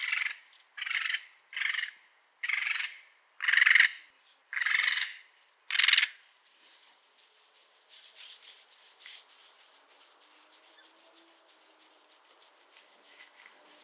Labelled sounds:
Great Egret (Ardea alba)
- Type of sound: call, flight call, rattle, wing beats
- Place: Les Bréviaires, Yvelines, Île-de-France, France
- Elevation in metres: 170
- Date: 2018-12-25 09:30